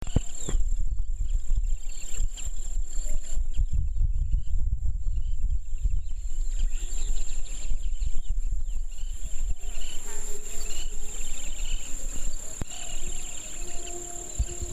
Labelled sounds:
Oriental Pratincole (Glareola maldivarum)
- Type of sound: call
- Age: adult
- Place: Wakema (near Shwelaung), Myaungmya, Ayeyarwady, Myanmar
- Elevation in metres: 0
- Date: 2023-04-08 17:30